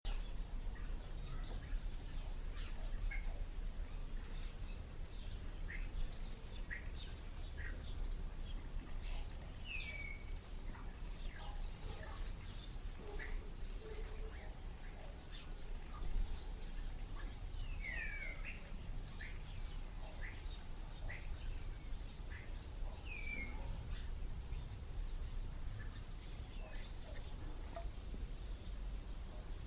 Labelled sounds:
Spotless Starling (Sturnus unicolor)
- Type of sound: call, song, imitating various types of sounds
- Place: Tó, Mogadouro, Bragança, Portugal
- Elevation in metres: 750
- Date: 2017-09-03 06:10